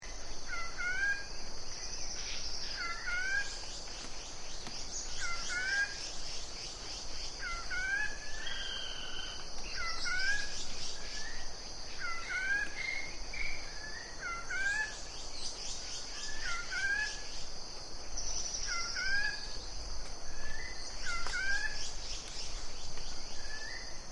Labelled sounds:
Ruddy Foliage-gleaner (Clibanornis rubiginosus)
- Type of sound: song
- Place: Manu Learning Center, Madre de Dios, Peru
- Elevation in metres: 500
- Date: 2011-07-08 10:10
- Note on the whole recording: Extended cut of natural song from a pair of birds. habitat is 10m-high secondary forest with relatively open understory